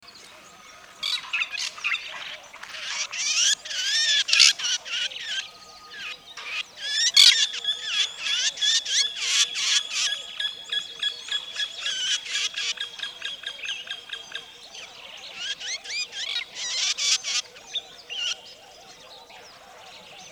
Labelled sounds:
Glossy-backed Drongo (Dicrurus divaricatus)
- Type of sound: call
- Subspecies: divaricatus
- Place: Gambela, Dembidolo Road, Ethiopia
- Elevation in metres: 550
- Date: 2014-12-17 08:10
- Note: calls from an aerial chase from the pair in XC277001 and a third bird that appeared